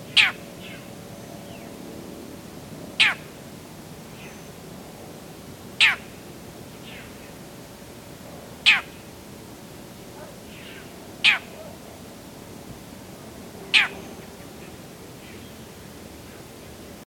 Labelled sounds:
Long-tailed Mockingbird (Mimus longicaudatus)
- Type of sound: call